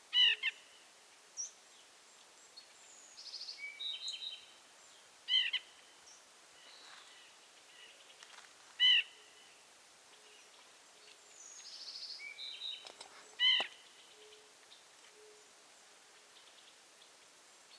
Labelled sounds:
White-breasted Nuthatch (Sitta carolinensis)
- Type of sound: call